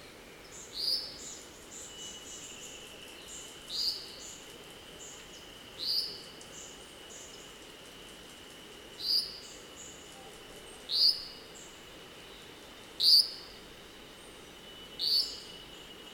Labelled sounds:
Yellow-olive Flatbill (Tolmomyias sulphurescens)